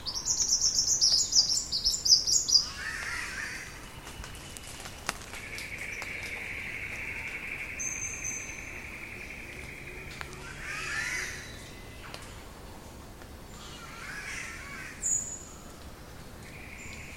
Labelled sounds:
Large-billed Scrubwren (Sericornis magnirostra)
- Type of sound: song
- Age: adult
- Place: Lake Eacham, Tablelands Regional, Queensland, Australia
- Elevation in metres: 750
- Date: 2020-02-28 06:00
- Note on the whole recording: No modification. Inside forest at Chambers Wildlife Refuge. Playback used